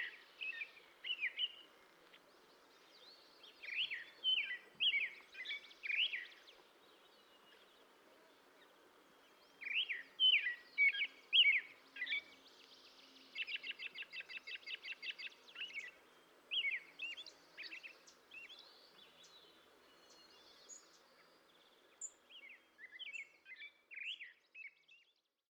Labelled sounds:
American Robin (Turdus migratorius)
- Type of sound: song